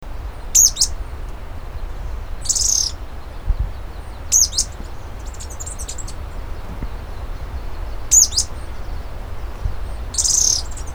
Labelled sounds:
Agile Tit-Tyrant (Uromyias agilis)
- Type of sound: dawn song
- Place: Napo Province: Papallacta, Ecuador
- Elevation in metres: 3415
- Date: 2007-01-02 06:05